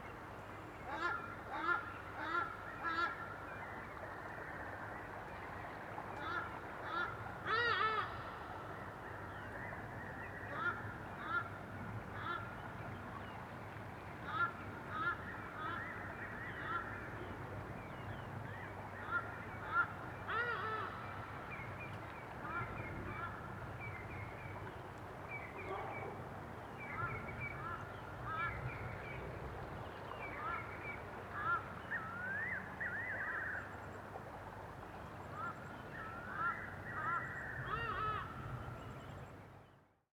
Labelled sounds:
Hadada Ibis (Bostrychia hagedash)
- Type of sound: flight call